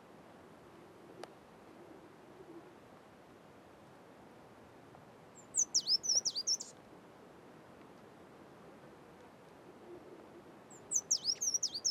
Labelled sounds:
Fairy Flycatcher (Stenostira scita)
- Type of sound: song